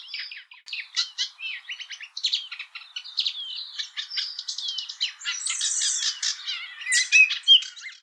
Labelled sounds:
African Reed Warbler (Acrocephalus baeticatus)
- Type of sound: call
- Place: Graaff-Reinet, Western District, Eastern Cape, South Africa
- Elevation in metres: 800
- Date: 2019-09-25 07:30
- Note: Bird calling from road-side scrub